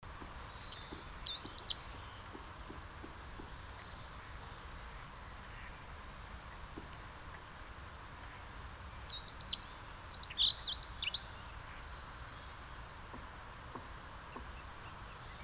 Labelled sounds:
Dunnock (Prunella modularis)
- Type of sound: song
- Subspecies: modularis
- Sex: male
- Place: Warszawa, Wisła przy ul. Odkryta, Poland
- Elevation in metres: 80
- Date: 2011-04-13 13:00